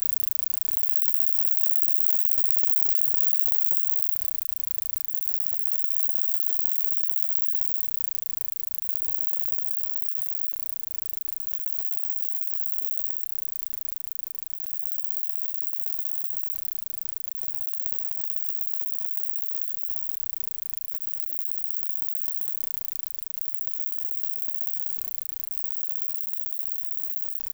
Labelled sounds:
Eurasian meadow katydid (Conocephalus dorsalis)
- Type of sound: calling song